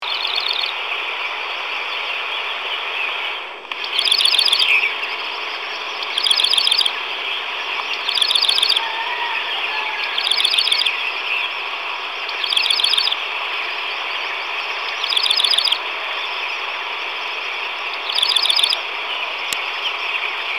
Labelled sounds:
Yellow-bellied Prinia (Prinia flaviventris)
- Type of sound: song
- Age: adult
- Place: Mohnyin (near Mamon-Ywakyet), Mohnyin, Kachin, Myanmar
- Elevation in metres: 180
- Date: 2019-01-14 10:30